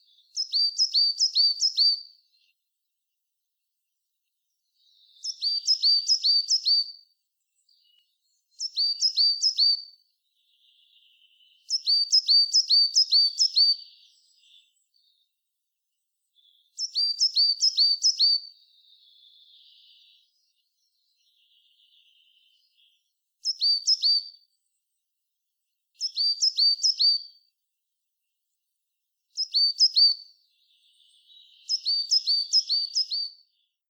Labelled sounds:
Coal Tit (Periparus ater)
- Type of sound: song